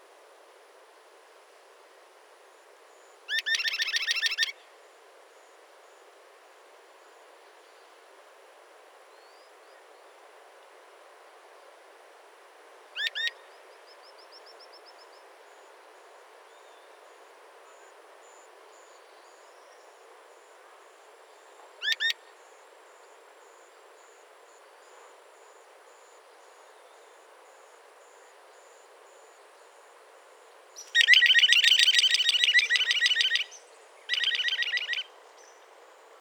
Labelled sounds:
Pied Plover (Hoploxypterus cayanus)
- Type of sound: call